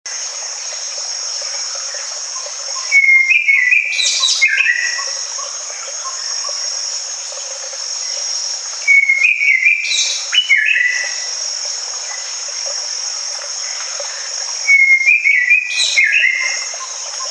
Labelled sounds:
Crossley's Ground Thrush (Geokichla crossleyi)
- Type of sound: song
- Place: Obudu Cattle Ranch Nature Reserve, Cross River., Nigeria
- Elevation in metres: 1600
- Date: 2015-04-11 11:15
- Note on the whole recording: Same bird as XC241756 after playback. Bird was in a patch of forest by a small stream and was very territorial reacting strongly to playback